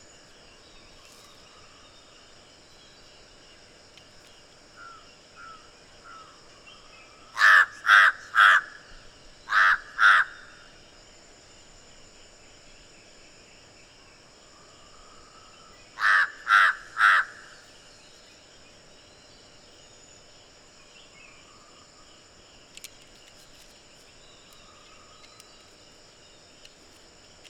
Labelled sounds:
Large-billed Crow (Corvus macrorhynchos)
- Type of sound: call